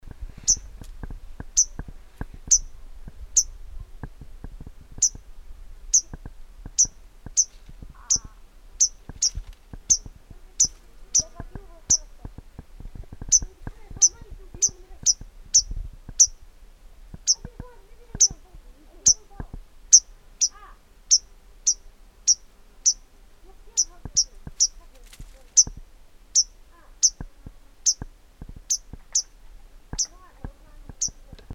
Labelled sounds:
Grey-sided Bush Warbler (Cettia brunnifrons)
- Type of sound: alarm call, song
- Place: Kungarapten, Trongsa, Bhutan
- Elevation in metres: 2400
- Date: 2020-05-07 07:00